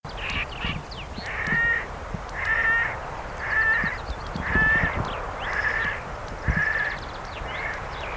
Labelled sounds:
Red-necked Grebe (Podiceps grisegena)
- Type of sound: call
- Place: Gedser Odde, Gedser Point, most southern point of Scandinavia, Denmark
- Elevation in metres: 0
- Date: 2012-05-25 06:31
- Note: Call from a distance (+100m) at sea - between foraging and swim. Adult in breeding plumage